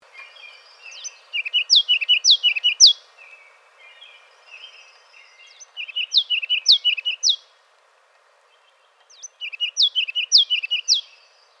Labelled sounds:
Ruby-crowned Kinglet (Corthylio calendula)
- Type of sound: song
- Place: Goulds, Newfoundland and Labrador, Canada
- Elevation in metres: 150
- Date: 2010-05-08 06:00
- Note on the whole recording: Adult male singing from stand of conifers on Cochrane Pond Rd, Goulds, NL